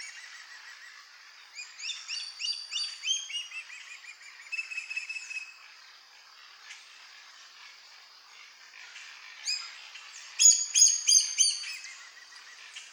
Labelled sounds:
Common Black Hawk (Buteogallus anthracinus)
- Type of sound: song